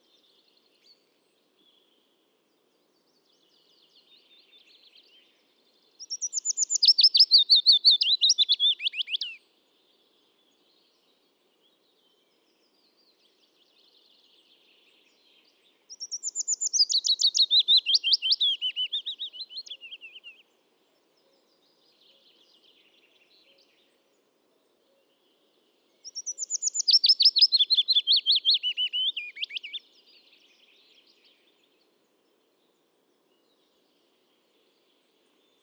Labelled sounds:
Willow Warbler (Phylloscopus trochilus)
- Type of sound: song